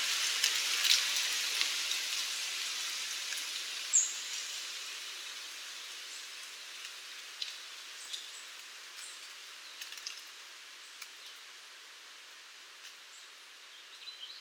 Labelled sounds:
Brown-capped Vireo (Vireo leucophrys)
- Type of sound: song